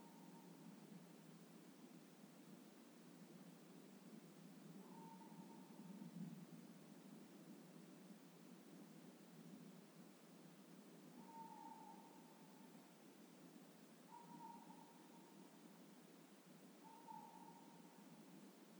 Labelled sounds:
Tawny Owl (Strix aluco)
- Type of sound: song